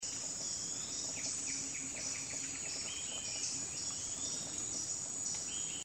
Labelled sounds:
Dugand's Antwren (Herpsilochmus dugandi)
- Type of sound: song
- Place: Puerto Asís, Putumayo, Colombia
- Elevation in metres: 280
- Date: 2018-05-05 07:00